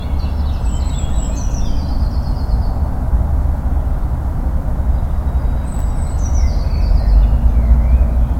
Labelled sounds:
Eurasian Blue Tit (Cyanistes caeruleus)
- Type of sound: song
- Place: Dziki Park Angielski na Gocławiu (near Warszawa), Warszawa, Mazowieckie, Poland
- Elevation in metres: 80
- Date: 2021-05-17 04:30